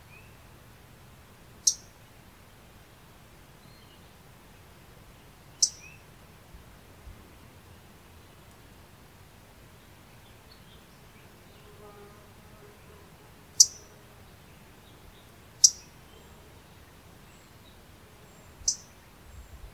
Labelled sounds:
MacGillivray's Warbler (Geothlypis tolmiei)
- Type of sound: call
- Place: Easton, Kittitas County, Washington, United States
- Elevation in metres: 750
- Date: 2018-07-27 08:30